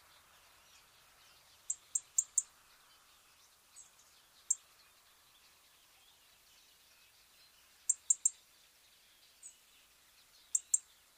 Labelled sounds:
European Robin (Erithacus rubecula)
- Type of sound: call